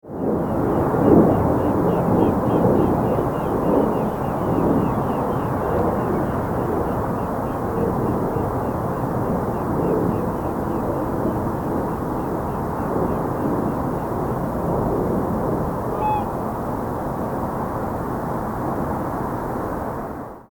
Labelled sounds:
Whooper Swan (Cygnus cygnus)
- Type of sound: flight call, nocturnal flight call
- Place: Pihlajamäki, Helsinki, Uusimaa, Finland
- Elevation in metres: 40
- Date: 2019-10-06 21:48